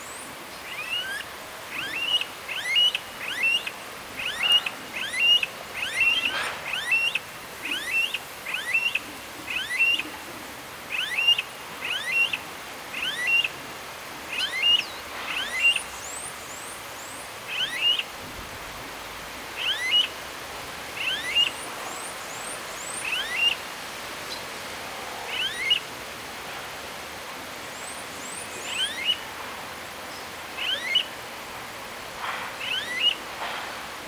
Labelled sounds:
Smooth-billed Ani (Crotophaga ani)
- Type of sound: call
- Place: Arutam community, Ecuador
- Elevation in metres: 950
- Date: 2013-10-30 14:00